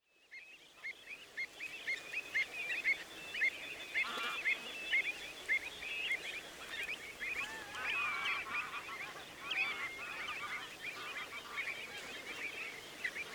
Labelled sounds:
Pied Avocet (Recurvirostra avosetta)
- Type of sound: call, flight call
- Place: Sint Jacobiparochie, Waadhoeke, Friesland, Netherlands
- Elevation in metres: 0
- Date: 2022-09-11 10:30